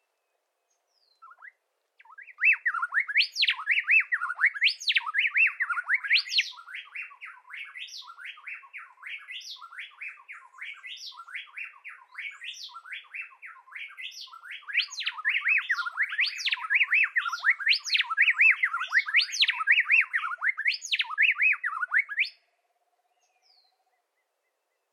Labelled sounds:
Plain-tailed Wren (Pheugopedius euophrys)
- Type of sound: duet
- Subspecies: euophrys
- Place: Calacali (near Quito), Distrito Metropolitano de Quito, Pichincha, Ecuador
- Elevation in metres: 3000
- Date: 2016-01-26 08:00